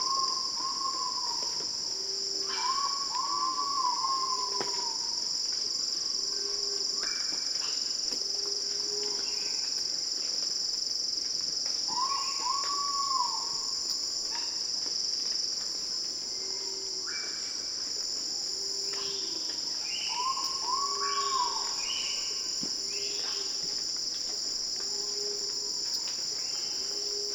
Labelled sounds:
Ivory-breasted Pitta (Pitta maxima)
- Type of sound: song